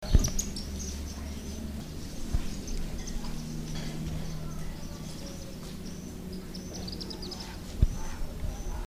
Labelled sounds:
Sick's Swift (Chaetura meridionalis)
- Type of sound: call
- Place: Águas Claras, Brusque, Santa Catarina, Brazil
- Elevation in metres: 45
- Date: 2009-12-28 16:00